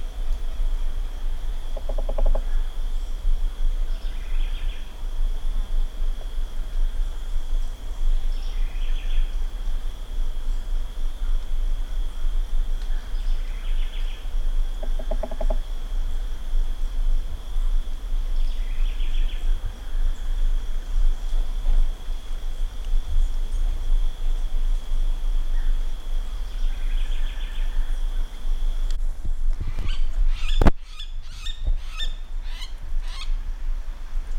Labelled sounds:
Yellow-fronted Woodpecker (Melanerpes flavifrons)
- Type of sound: song